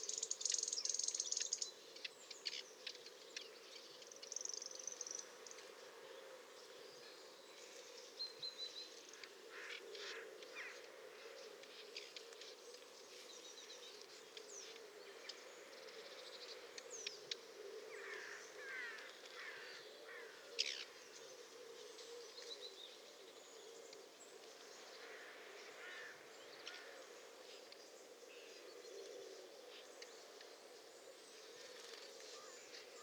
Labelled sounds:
Common Grasshopper Warbler (Locustella naevia)